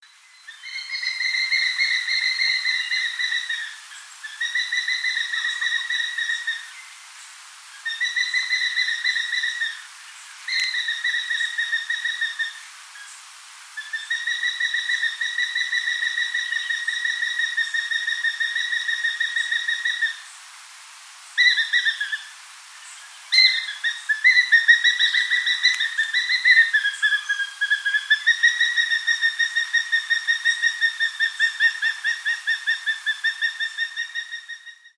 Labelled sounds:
Crowned Eagle (Stephanoaetus coronatus)
- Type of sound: call
- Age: juvenile
- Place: Port Alfred, Western District, Eastern Cape, South Africa
- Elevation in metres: 0
- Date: 2016-07-04 09:01